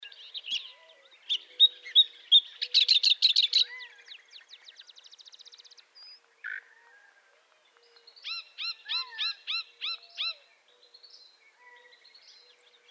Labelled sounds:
Abert's Towhee (Melozone aberti)
- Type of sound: song
- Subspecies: aberti
- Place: Rodeo, Hidalgo County, New Mexico, United States
- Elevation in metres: 1200
- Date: 2016-05-23 05:20
- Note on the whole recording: seen; same bird as recorded at dawn; 0620 NM time